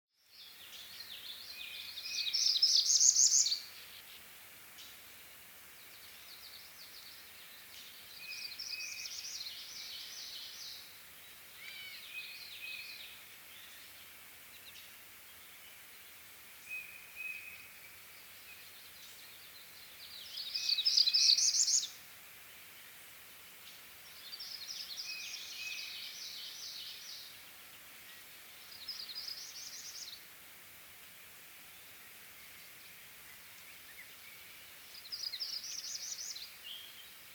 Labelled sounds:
Northern Parula (Setophaga americana)
- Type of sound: song
- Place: Laudholm Farms, Wells, Maine, United States
- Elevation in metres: 10
- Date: 2012-05-18 08:44